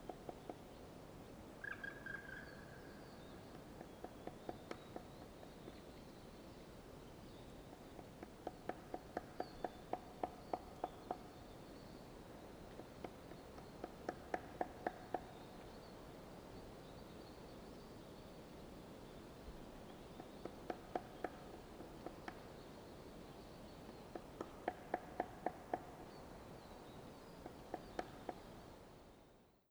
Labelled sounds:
Black Woodpecker (Dryocopus martius)
- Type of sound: nest building